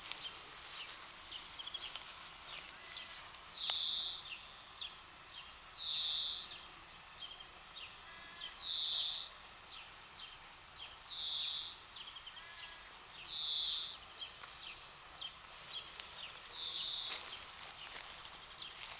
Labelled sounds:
European Greenfinch (Chloris chloris)
- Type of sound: call, song
- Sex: male
- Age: adult
- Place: Paphos, Paphos, Cyprus
- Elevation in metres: 0
- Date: 2024-04-06 09:00